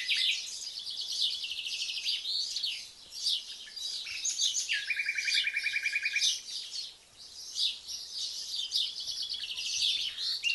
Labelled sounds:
House Sparrow (Passer domesticus)